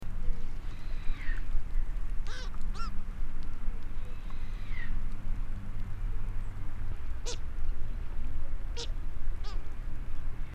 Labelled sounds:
Short-billed Gull (Larus brachyrhynchus)
- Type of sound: call
- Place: Witty's Lagoon, Metchosin, Vancouver Island, BC, Canada
- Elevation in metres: 0
- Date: 2013-02-12 10:33
- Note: bathing; louder calls at end were from 1st cycle MEGU perched on shore Recorded on a Marantz PMD661 recorder using a Sennheiser ME66 microphone